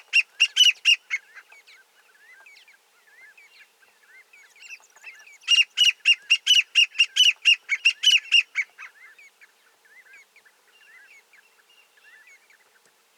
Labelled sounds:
Crested Francolin (Ortygornis sephaena)
- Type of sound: song
- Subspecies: grantii
- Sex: male
- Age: adult
- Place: Samburu National Reserve, Samburu County, Kenya
- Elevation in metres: 850
- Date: 2018-02-19 06:43
- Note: Bird singing on low perch in dry bush. Recording extracted from camera video. Volume adjusted and high pass filters applied using Audacity